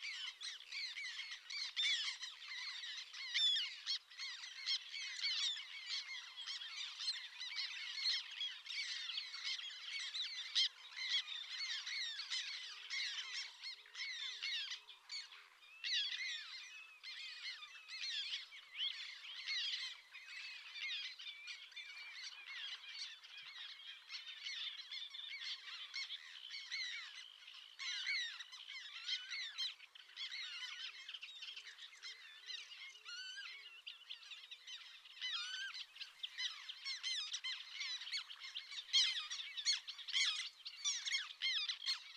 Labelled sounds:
Black Tern (Chlidonias niger)